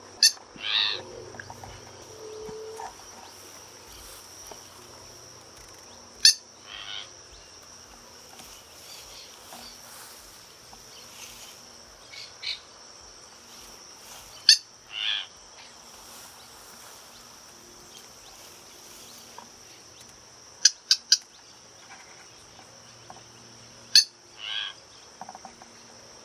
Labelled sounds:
Little Cuckoo (Coccycua minuta)
- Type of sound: alarm call
- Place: Setor Samambaia, mata seca, perto da UFG-Agronomia, Goiânia-Goiás, Brazil
- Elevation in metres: 750
- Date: 2019-02-19 8:01